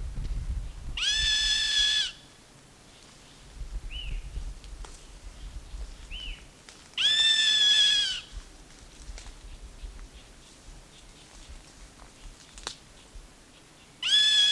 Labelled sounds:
White-throated Hawk (Buteo albigula)
- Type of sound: call